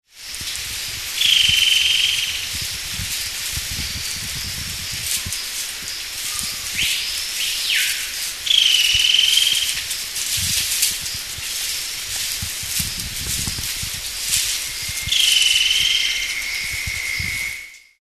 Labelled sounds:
Spot-throated Woodcreeper (Certhiasomus stictolaemus)
- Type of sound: song
- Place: Cristalino Jungle Lodge, MT, Brazil
- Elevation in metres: 250
- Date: 2007-08-09 12:30
- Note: stictolaema